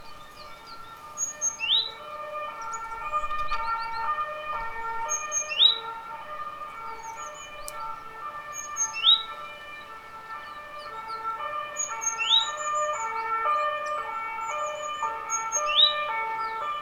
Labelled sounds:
Common Chiffchaff (Phylloscopus collybita)
- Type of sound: call
- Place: Grand Poitiers, Vienne, Nouvelle-Aquitaine, France
- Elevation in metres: 110
- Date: 2020-01-21 17:30